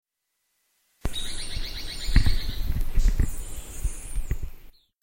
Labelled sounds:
White-spotted Woodpecker (Veniliornis spilogaster)
- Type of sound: song
- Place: APA da Bacia do Rio Paraíba do Sul - Guarulhos, SP, Brazil
- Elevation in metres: 1050
- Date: 2010-01-25 09:00